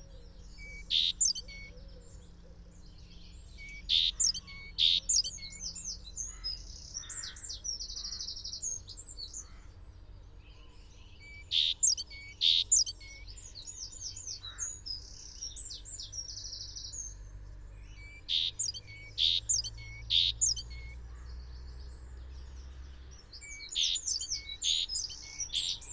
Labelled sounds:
Great Tit (Parus major)
- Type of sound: call